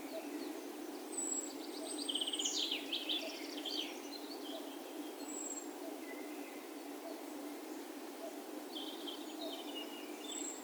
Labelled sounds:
European Robin (Erithacus rubecula)
- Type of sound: song